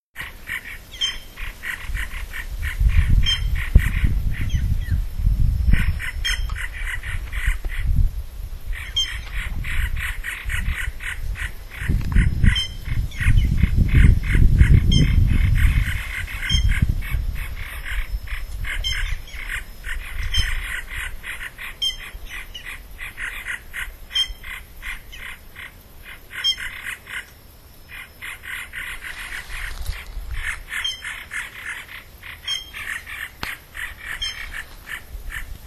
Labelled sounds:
Great Antshrike (Taraba major)
- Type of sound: alarm call
- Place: Baraúna, Rio Grande do Norte, Brazil
- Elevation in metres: 150
- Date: 2017-07-31 07:35